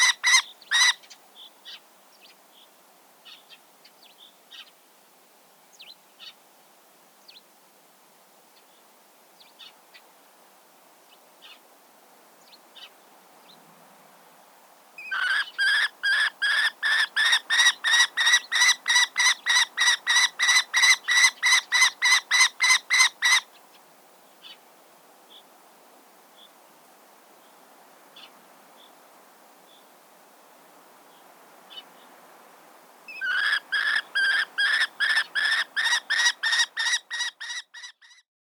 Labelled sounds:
Common Kestrel (Falco tinnunculus)